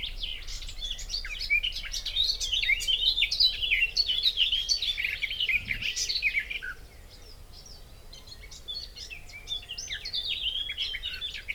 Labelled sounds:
Garden Warbler (Sylvia borin)
- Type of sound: song